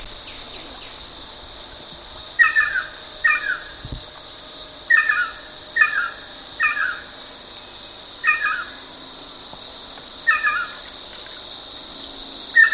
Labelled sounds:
Ruddy Kingfisher (Halcyon coromanda)
- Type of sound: song
- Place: Lower Kinabatangan River, Sabah, Borneo, Malaysia
- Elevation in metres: 10
- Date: 2015-11-11 10:30